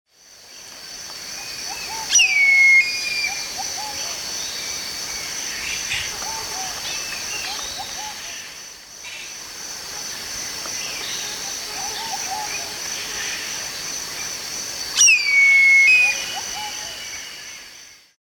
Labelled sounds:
Slate-colored Hawk (Buteogallus schistaceus)
- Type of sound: call
- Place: Orellana: 'Yuturi Lodge', s-bank Río Napo, Ecuador
- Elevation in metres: 220